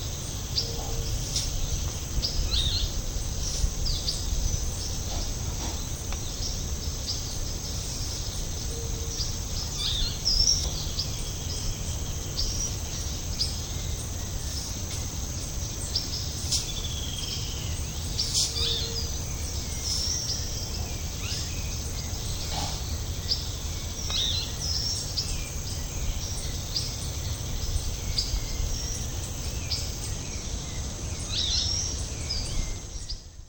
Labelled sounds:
Orange-crowned Oriole (Icterus auricapillus)
- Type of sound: song